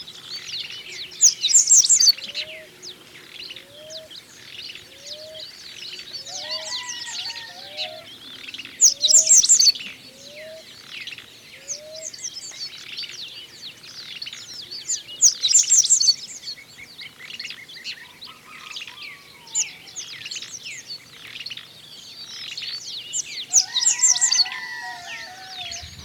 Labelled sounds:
Black-faced Grassquit (Melanospiza bicolor)
- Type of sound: song
- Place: Quibor - Sanare road, Lara, Venezuela
- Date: 2000-07-22 06:00
- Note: ID certainty 100%. (Archiv. tape 111 side A track 7 seq. C)